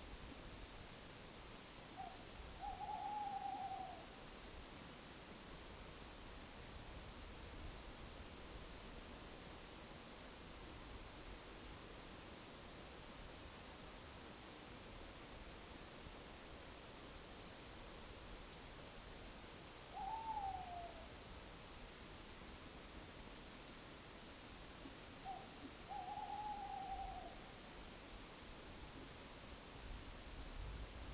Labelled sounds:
Tawny Owl (Strix aluco)